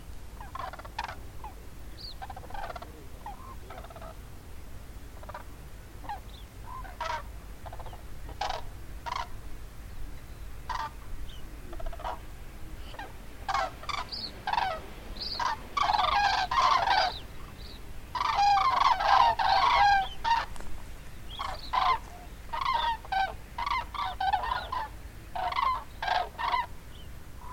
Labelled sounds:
Common Crane (Grus grus)
- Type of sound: call, flight call
- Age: adult, juvenile
- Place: Nádudvar, Püspökladány District, Hajdú-Bihar, Hungary
- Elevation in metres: 80
- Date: 2015-10-24 14:30
- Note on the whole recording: No modification. A flock of Common Cranes flying over the grasslands of the Hortobágy NP